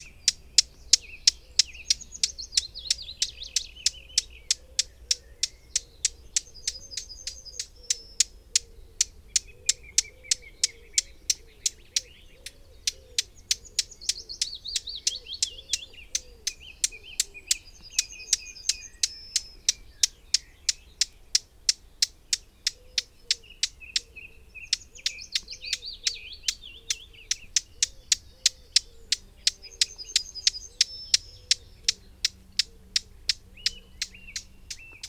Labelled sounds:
Lesser Whitethroat (Curruca curruca)
- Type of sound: call
- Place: Ryedale District (near West Lutton), North Yorkshire, England, United Kingdom
- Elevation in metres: 100
- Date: 2016-06-13 07:35